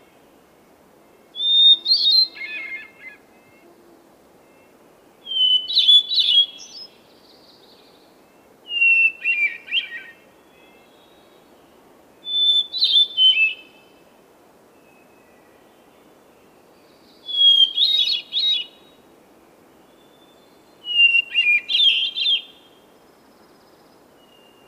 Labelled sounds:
Hermit Thrush (Catharus guttatus)
- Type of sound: song